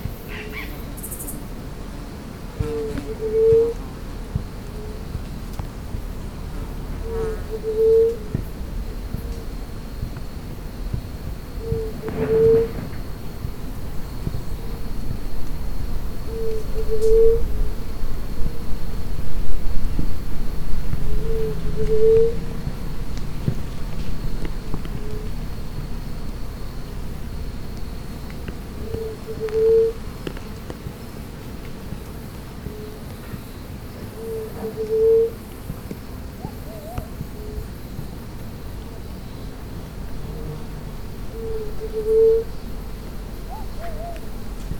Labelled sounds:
Yungas Dove (Leptotila megalura)
- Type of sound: song